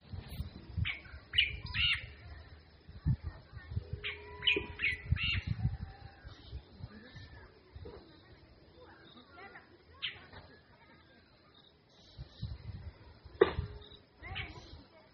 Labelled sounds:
Greater Blue-eared Starling (Lamprotornis chalybaeus)
- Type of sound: song
- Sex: male
- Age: adult
- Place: Mandegee farm, oloitoktok, Kenya
- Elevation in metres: 1500
- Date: 2023-10-22 18:41